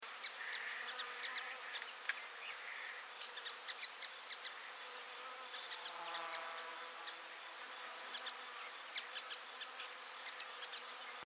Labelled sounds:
Rufous-crowned Sparrow (Aimophila ruficeps)
- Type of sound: call
- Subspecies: scottii
- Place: Round Valley, Chiricahua Mountains, Cochise Co., Arizona, United States
- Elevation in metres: 1300
- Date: 2008-09-22 07:50
- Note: 1st cut of this individual